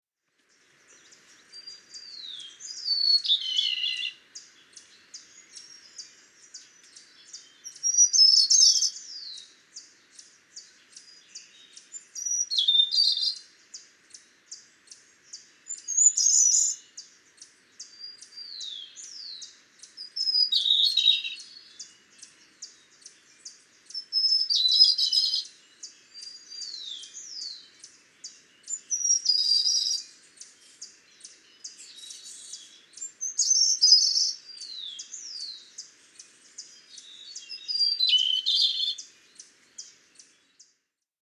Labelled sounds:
Black-billed Nightingale-Thrush (Catharus gracilirostris)
- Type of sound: song
- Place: Mirador de Quetzales, km70 Cerro de la Muerte, San José, Costa Rica
- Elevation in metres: 2750
- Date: 2010-03-18 06:00
- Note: (Background: Green Violetear, Rufous-collared Sparrow)